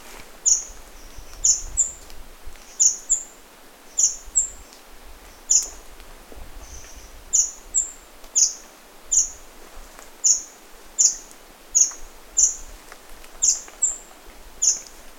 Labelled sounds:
Fire-tailed Myzornis (Myzornis pyrrhoura)
- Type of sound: call
- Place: Lower Mandala road, Arrunachal Pradesh, India
- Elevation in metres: 2400
- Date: 2017-02-27 11:30
- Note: One bird in small trees next to large tree trunk, 8 km north of Mandala Pass at 2500m